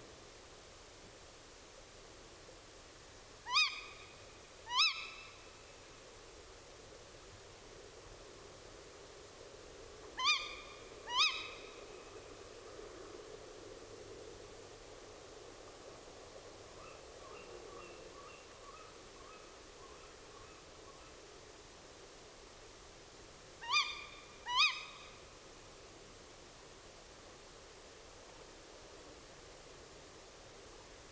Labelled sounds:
Tawny Owl (Strix aluco)
- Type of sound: duet